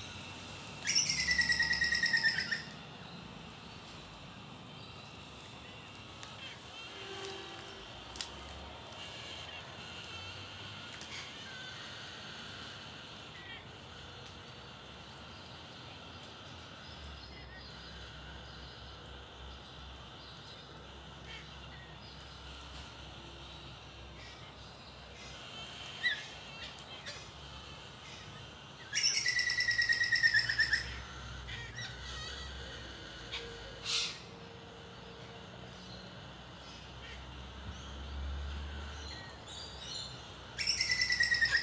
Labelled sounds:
Little Corella (Cacatua sanguinea)